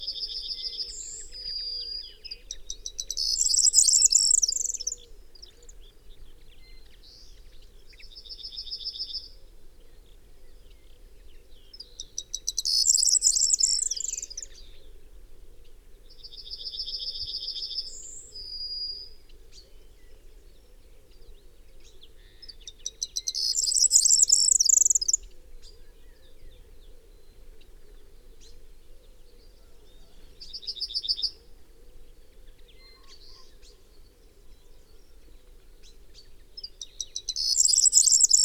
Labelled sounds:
Corn Bunting (Emberiza calandra)
- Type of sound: song
- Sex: male
- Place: Ryedale District (near Helperthorpe), North Yorkshire, England, United Kingdom
- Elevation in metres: 80
- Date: 2011-07-03 05:01
- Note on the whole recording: Corn bunting song ... not filtered ... parabolic ... bird scarers